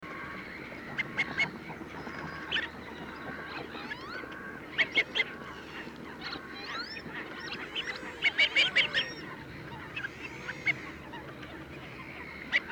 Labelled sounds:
Common Pochard (Aythya ferina)
- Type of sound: display
- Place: Hornborgarsjön, Västergötland, Sweden
- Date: 2011-05-09 17:51
- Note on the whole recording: 6 males courting one female